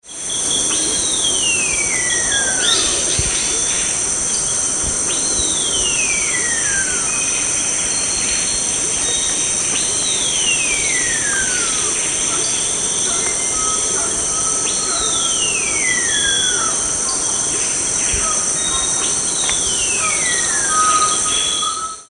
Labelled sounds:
Wattled Curassow (Crax globulosa)
- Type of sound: Song
- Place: Muyuna Lodge, Loreto, Peru
- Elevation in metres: 95
- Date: 2011-08-04 6:51
- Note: After playback. Not seen well. Fairly high (12 m.?) in varzea forest